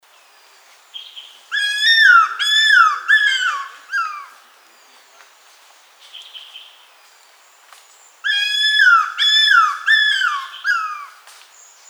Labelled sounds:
Cuckoo Roller (Leptosomus discolor)
- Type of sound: song
- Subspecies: discolor
- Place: Anjozorobe, Mananara Lodge, Madagascar
- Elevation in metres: 1300
- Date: 2012-11-16